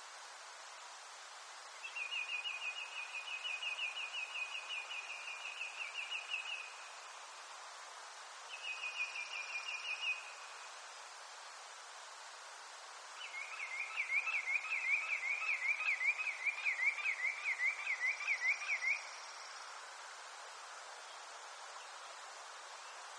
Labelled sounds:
Greater Yellowlegs (Tringa melanoleuca)
- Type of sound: call